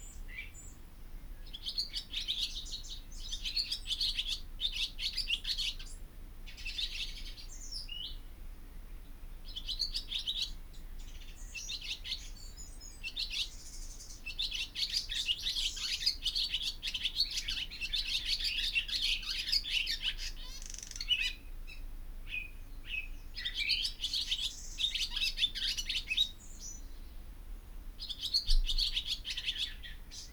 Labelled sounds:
Barn Swallow (Hirundo rustica)
- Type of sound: song